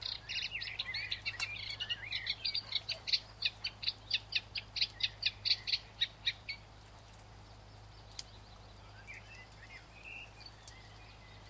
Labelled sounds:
Eurasian Reed Warbler (Acrocephalus scirpaceus)
- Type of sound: song